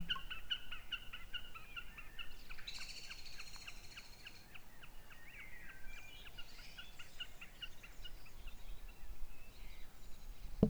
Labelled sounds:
Common Snipe (Gallinago gallinago)
- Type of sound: song
- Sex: male
- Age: adult
- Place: Pico Gaspar, Angra do Heroísmo, Azores, Portugal
- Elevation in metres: 550
- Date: 2023-06-19 21:40